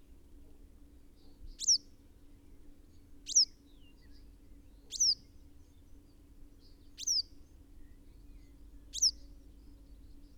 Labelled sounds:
Western Yellow Wagtail (Motacilla flava)